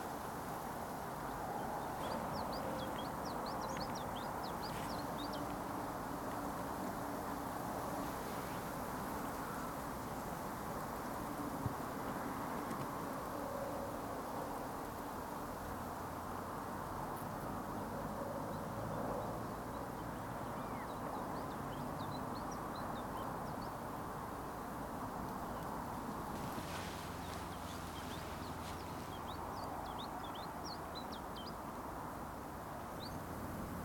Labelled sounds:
Common Chiffchaff (Phylloscopus collybita)
- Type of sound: song
- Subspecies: tristis
- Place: Arrondissement de Saintes (near Saintes), Charente-Maritime, Nouvelle-Aquitaine, France
- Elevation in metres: 0
- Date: 2022-03-12 09:30